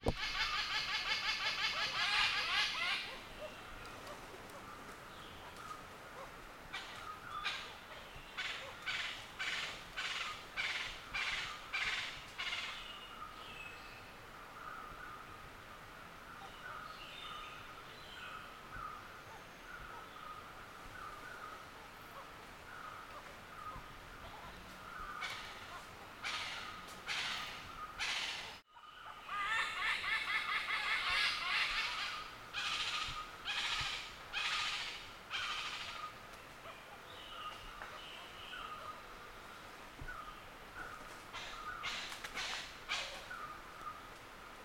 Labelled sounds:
Sri Lanka Grey Hornbill (Ocyceros gingalensis)
- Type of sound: call
- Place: Kegalle, Sabaragamuwa Province, Sri Lanka
- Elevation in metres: 140
- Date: 2018-12-22 09:00
- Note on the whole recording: Two cuts of same group, taken 1-2 minutes apart. Group of 10+birds moving through forest along access road, calling intermittently